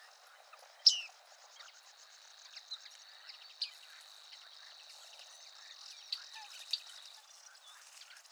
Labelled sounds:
Bearded Reedling (Panurus biarmicus)
- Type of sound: call
- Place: Prairies du Hode SW - épi route de l'estuaire (near Saint-Vigor-d'Ymonville), Seine-Maritime, Normandy, France
- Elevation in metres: 0
- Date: 2024-04-12 19:15